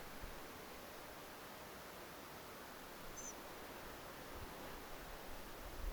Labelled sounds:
European Pied Flycatcher (Ficedula hypoleuca)
- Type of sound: nocturnal flight call
- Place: Valencia city, Comunidad Valenciana, Spain
- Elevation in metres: 10
- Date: 2020-05-12 02:18